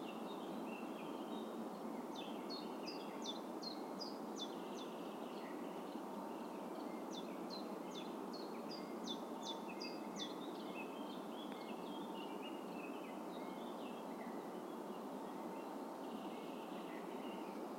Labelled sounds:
Eurasian Blackcap (Sylvia atricapilla)
- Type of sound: song